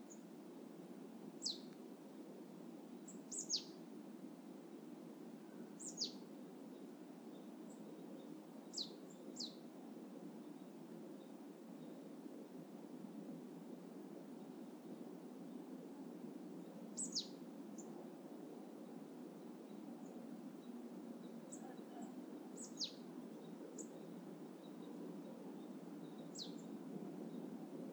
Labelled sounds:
Marsh Tit (Poecile palustris)
- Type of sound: call